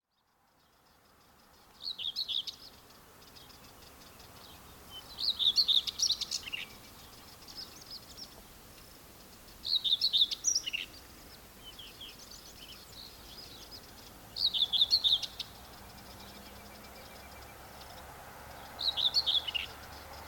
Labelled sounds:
Common Whitethroat (Curruca communis)
- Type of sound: song
- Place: Sant'Egidio alla Vibrata, TE, Italy
- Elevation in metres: 240
- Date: 2022-05-29 07:30
- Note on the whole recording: Singing from a Dog rose bush